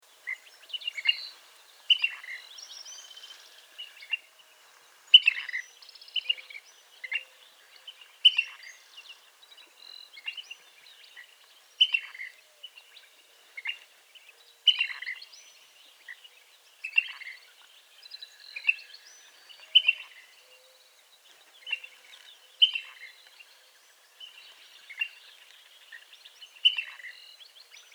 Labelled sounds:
Ash-throated Flycatcher (Myiarchus cinerascens)
- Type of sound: dawn song
- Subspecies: cinerascens
- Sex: male
- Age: adult
- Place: Granite Gap, Hidalgo County, New Mexico, United States
- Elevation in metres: 1300
- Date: 2022-06-14 04:40
- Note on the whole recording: another one in the background; loud vehicle in the background for a while; full moon setting, no sun yet; not seen in desert scrub; interval shortened at 0:50 by 13 seconds to remove partial annotation